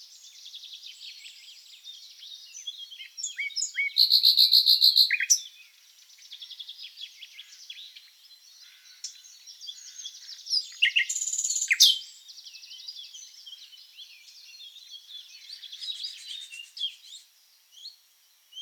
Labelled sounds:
Common Nightingale (Luscinia megarhynchos)
- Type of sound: song